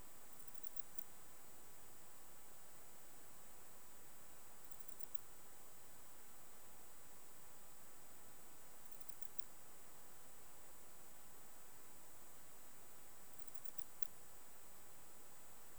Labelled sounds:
Paros Bright Bush-cricket (Poecilimon paros)
- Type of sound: calling song
- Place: Naxos, Skado-Koronida, 6VI2019loc6, Greece
- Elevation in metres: 655
- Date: 2019-06-23 20:02